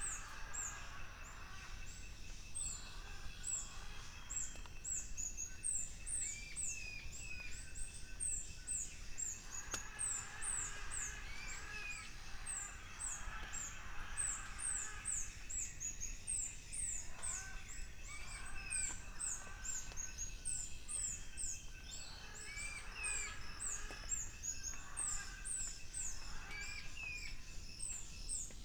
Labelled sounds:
Reddish Hermit (Phaethornis ruber)
- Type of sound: song